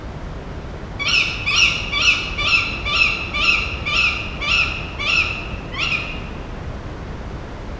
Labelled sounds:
Tawny Owl (Strix aluco)
- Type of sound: call
- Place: Volkspark Schönholzer Heide (near Berlin), Berlin, Germany
- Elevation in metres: 40
- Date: 2019-09-16 02:32
- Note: Unsupervised recording. Normalized at -1dB